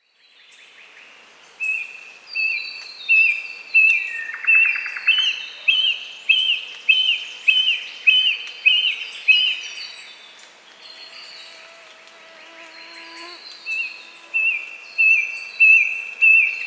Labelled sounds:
Brush Cuckoo (Cacomantis variolosus)
- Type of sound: song
- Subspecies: variolosus
- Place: Yuraygir National Park, New South Wales, Australia
- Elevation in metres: 10
- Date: 2015-10-17 08:30